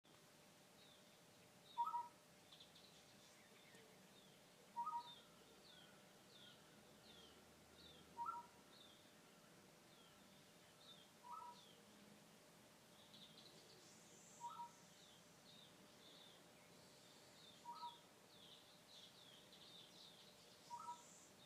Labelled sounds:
Southern Boubou (Laniarius ferrugineus)
- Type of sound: call, song
- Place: Parktown North, City of Johannesburg Metropolitan Municipality, Gauteng, South Africa
- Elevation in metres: 1600
- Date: 2014-08-21 09:44